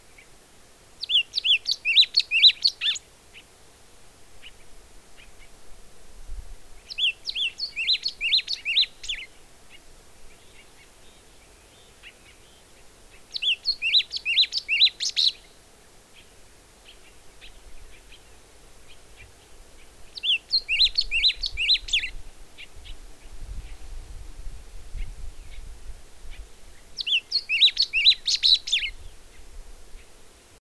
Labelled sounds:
Plumbeous Seedeater (Sporophila plumbea)